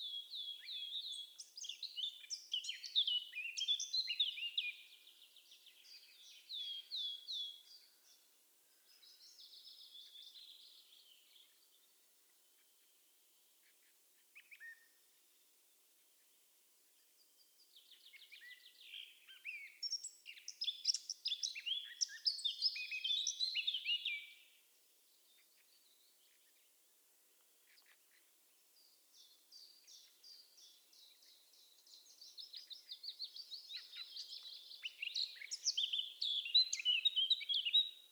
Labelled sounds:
Eurasian Blackcap (Sylvia atricapilla)
- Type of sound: song